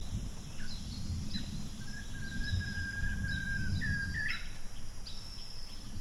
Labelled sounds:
Red-tailed Bristlebill (Bleda syndactylus)
- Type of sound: song
- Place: Bwindi-Impenetrable National Park, Buhoma, Uganda
- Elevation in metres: 1600
- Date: 2012-05-03